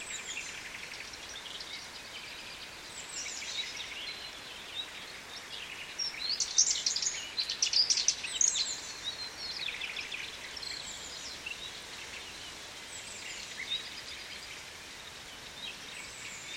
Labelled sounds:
Eastern Subalpine Warbler (Curruca cantillans)
- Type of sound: song